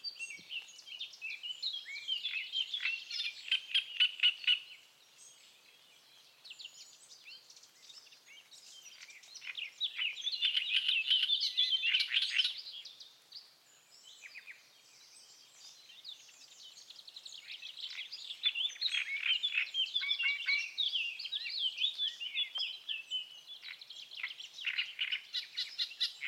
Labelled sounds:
Great Reed Warbler (Acrocephalus arundinaceus)
- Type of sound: song